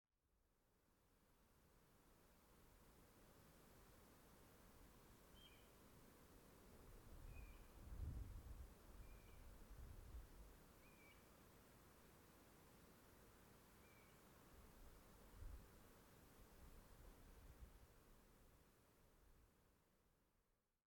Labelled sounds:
European Golden Plover (Pluvialis apricaria)
- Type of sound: nocturnal flight call
- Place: Rùm, Highland Council, Scotland, United Kingdom
- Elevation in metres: 10
- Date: 2022-12-05 04:52